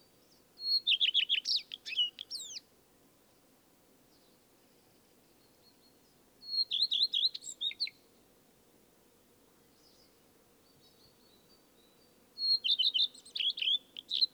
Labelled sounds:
Common Redstart (Phoenicurus phoenicurus)
- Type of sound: song